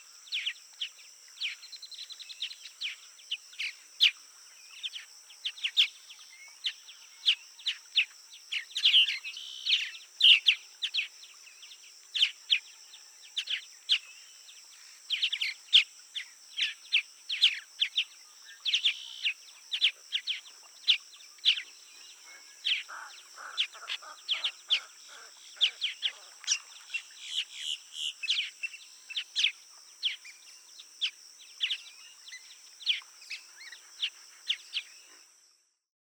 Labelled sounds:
Purple Martin (Progne subis)
- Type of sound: call